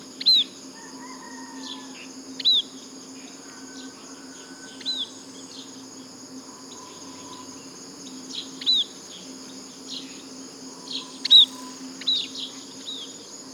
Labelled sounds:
Scaly-breasted Munia (Lonchura punctulata)
- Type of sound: call
- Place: Jiji Township, Taiwan
- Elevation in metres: 260
- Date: 2020-09-29 08:00